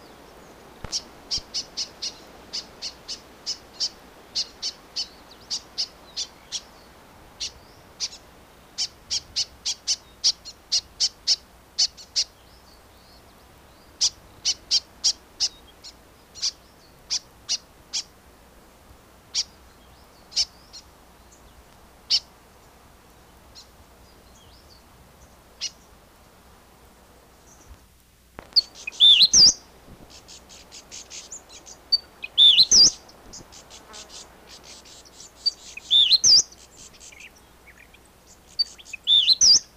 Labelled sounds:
Eastern Bristlebird (Dasyornis brachypterus)